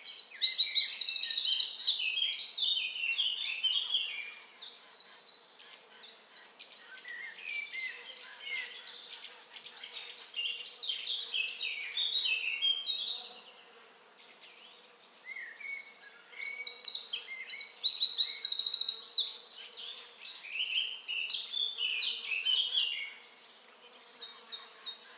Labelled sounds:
Eurasian Wren (Troglodytes troglodytes)
- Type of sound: song